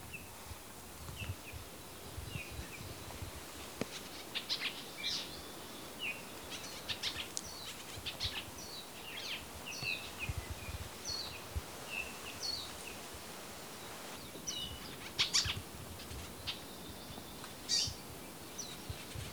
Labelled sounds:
Kauai Elepaio (Chasiempis sclateri)